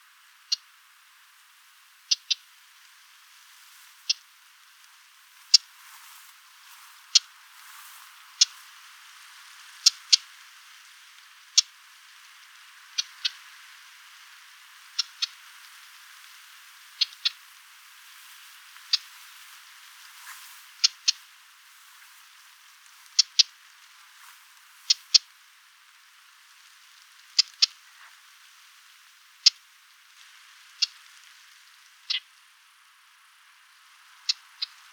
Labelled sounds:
Red-backed Shrike (Lanius collurio)
- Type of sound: call
- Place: Comuna Niculițel, Județul Tulcea, Romania
- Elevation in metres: 60
- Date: 2014-06-24 08:00